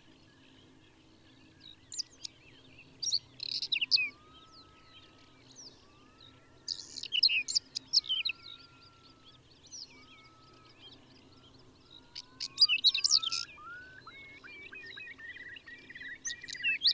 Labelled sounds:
Whinchat (Saxicola rubetra)
- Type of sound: song